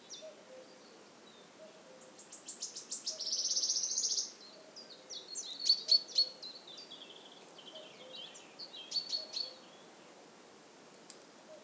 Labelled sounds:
Wood Warbler (Phylloscopus sibilatrix)
- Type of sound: song